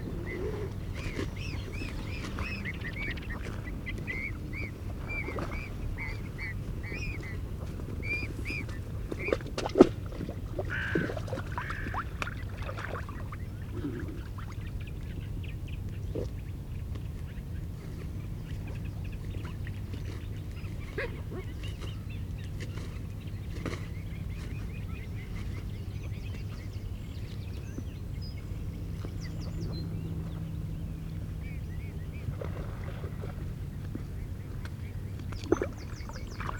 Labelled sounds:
Mute Swan (Cygnus olor)
- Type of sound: call